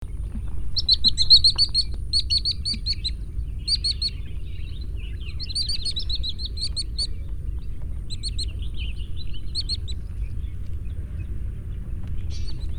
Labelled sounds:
Wood Sandpiper (Tringa glareola)
- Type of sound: call
- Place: Tiswadi (near Neura-O-Grande), North Goa, Goa, India
- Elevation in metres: 0
- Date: 2011-03-29 09:30